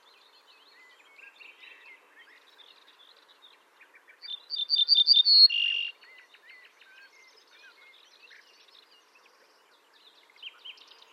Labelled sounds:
Ortolan Bunting (Emberiza hortulana)
- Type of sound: song